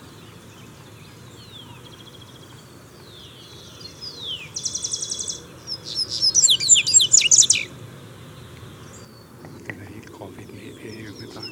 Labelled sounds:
Yellow-bellied Seedeater (Sporophila nigricollis)
- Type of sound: song